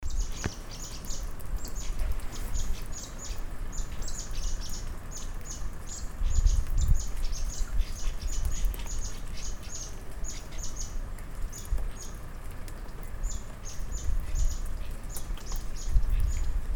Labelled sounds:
Streaked Laughingthrush (Trochalopteron lineatum)
- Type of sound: call
- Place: Sarahan, Shimla, Himachal Pradesh, India
- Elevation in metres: 2200
- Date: 2012-12-15 15:30